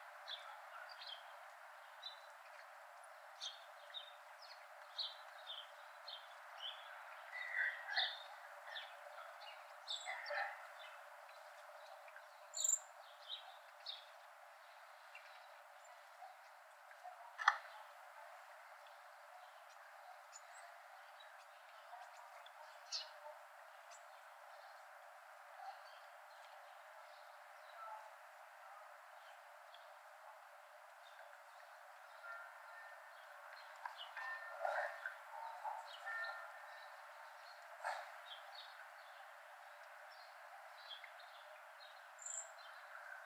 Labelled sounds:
Common Blackbird (Turdus merula)
- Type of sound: call